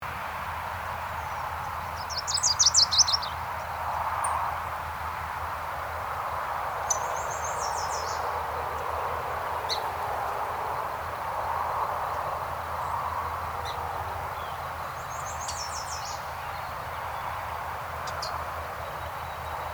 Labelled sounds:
Wilson's Warbler (Cardellina pusilla)
- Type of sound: song
- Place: 102 Ranch, Washoe County, Nevada, United States
- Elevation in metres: 1300
- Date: 2019-06-04 07:00